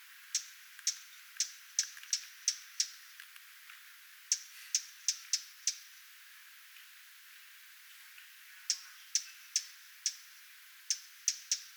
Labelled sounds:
Lesser Whitethroat (Curruca curruca)
- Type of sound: alarm call
- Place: Marki, powiat wołomiński, mazowieckie, Poland
- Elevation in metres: 80
- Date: 2021-07-24 12:00